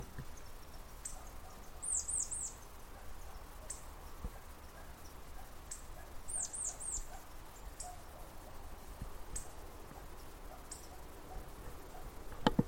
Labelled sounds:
Great Tit (Parus major)
- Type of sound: call
- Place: Cérilly, Allier, Auvergne-Rhône-Alpes, France
- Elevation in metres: 320
- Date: 2015-01-01 09:00